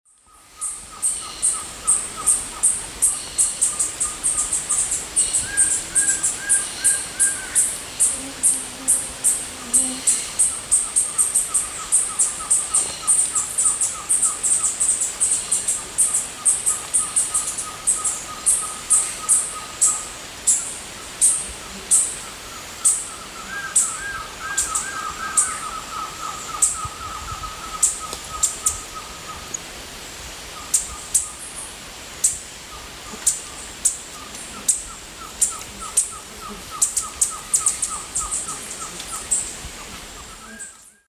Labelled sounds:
Green-and-gold Tanager (Tangara schrankii)
- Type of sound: song
- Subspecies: schrankii
- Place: Sucumbíos: Pañacocha, left (n) bank Río Napo, Ecuador
- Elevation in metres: 230